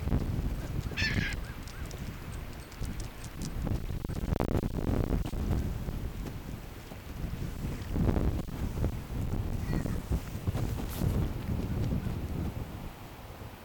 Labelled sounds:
Ring-billed Gull (Larus delawarensis)